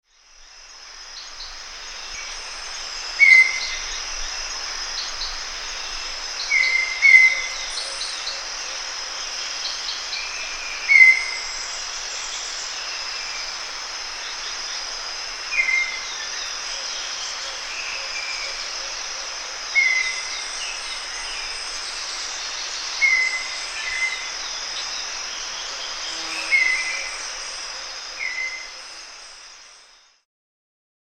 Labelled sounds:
Spotted Wood Kingfisher (Actenoides lindsayi)
- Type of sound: call
- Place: Hamut, Baliuag, Sierra Madre Mountains, Luzon, Philippines
- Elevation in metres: 1200